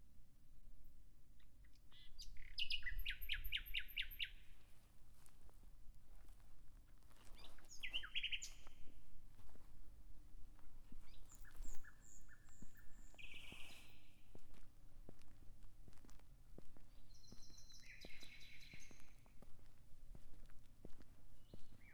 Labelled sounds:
Common Nightingale (Luscinia megarhynchos)
- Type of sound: song